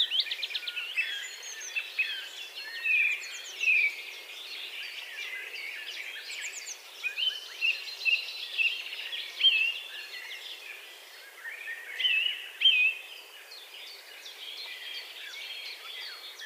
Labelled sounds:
Willow Warbler (Phylloscopus trochilus)
- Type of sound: song